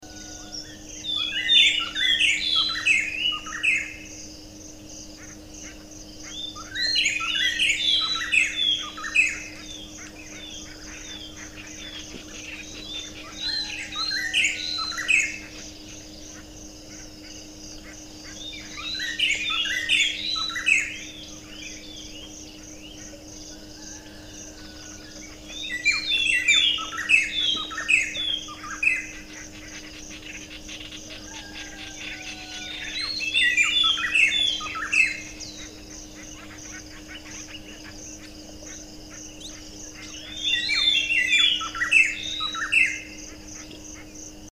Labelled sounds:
White-browed Robin-Chat (Cossypha heuglini)
- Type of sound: song
- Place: South Luangwa National Park Home, Zambia
- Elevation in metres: 510
- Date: 2006-10-20 05:40
- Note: Village Rooster in background